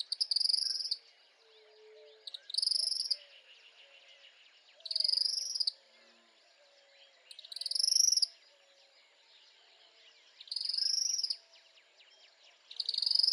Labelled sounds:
Tropical Kingbird (Tyrannus melancholicus)
- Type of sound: dawn song